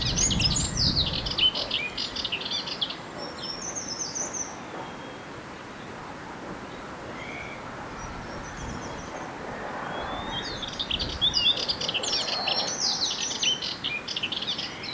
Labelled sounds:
Sardinian Warbler (Curruca melanocephala)
- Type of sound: song